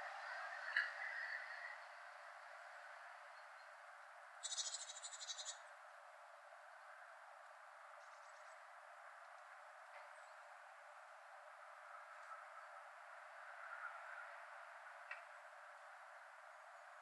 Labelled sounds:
Carrion Crow (Corvus corone)
- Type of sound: call